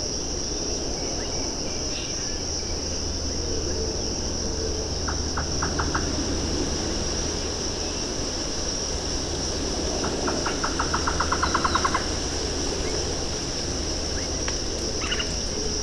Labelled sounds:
Black-headed Trogon (Trogon melanocephalus)
- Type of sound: song